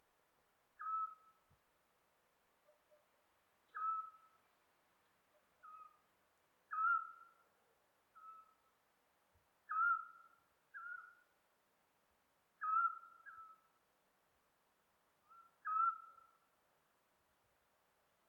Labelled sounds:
Eurasian Scops Owl (Otus scops)
- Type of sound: song
- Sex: female, male
- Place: Medrese II (near Sarajevo), Kanton Sarajevo, Federation of Bosnia and Herzegovina, Bosnia Herzegovina
- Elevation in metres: 600
- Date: 2018-04-19 11:20